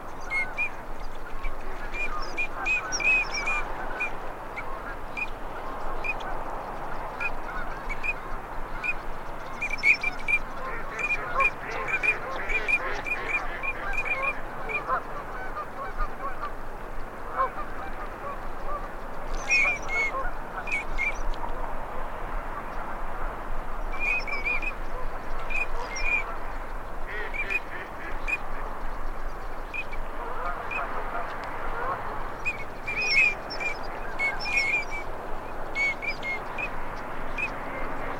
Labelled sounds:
Green-winged Teal (Anas carolinensis)
- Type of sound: call